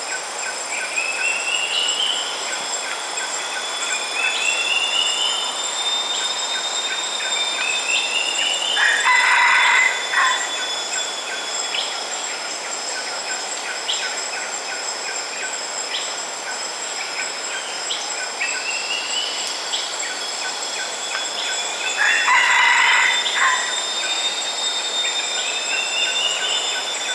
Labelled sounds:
Square-tailed Drongo-Cuckoo (Surniculus lugubris)
- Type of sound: song
- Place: Central Catchment Nature Reserve, Singapore
- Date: 2022-04-12 06:59